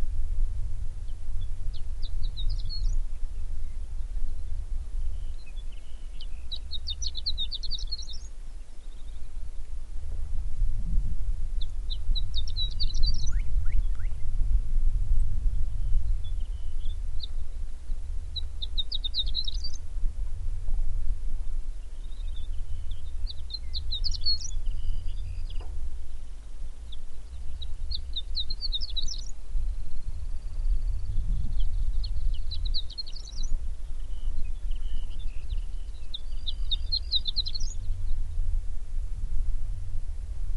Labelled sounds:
Horned Lark (Eremophila alpestris)
- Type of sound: song